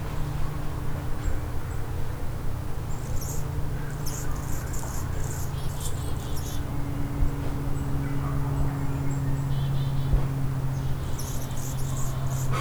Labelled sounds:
Anna's Hummingbird (Calypte anna)
- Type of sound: song
- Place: Dr. R. J. Allan Hogg Rotary Park (near White Rock), Metro Vancouver, British Columbia, Canada
- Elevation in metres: 90
- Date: 2023-08-02 19:00
- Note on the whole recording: Just normalization applied to recording. No filters or noise reduction applied. Bird sitting in Red Cedar tree. This is its territory where it sings often. Sunny day with warm weather